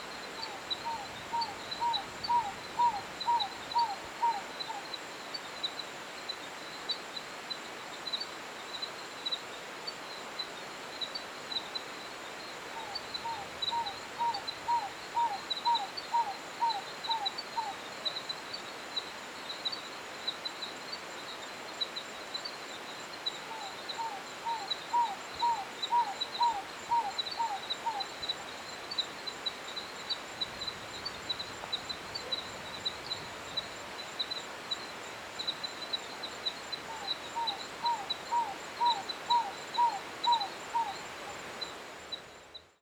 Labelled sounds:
African Barred Owlet (Glaucidium capense)
- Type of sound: song